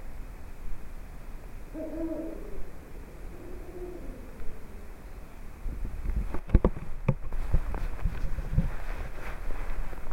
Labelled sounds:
Lesser Horned Owl (Bubo magellanicus)
- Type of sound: song